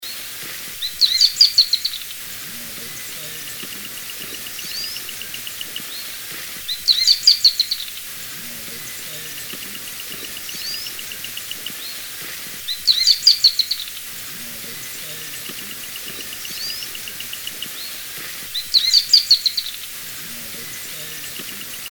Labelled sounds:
Marcapata Spinetail (Cranioleuca marcapatae)
- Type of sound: song
- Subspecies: marcapatae
- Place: Manu Wildlife Centre, Madre de Dios, Peru
- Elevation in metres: 2900
- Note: same bout repeated 4 times at same interval as natural vocalization - more bouts on original recording but lots of background noice make them hard to make out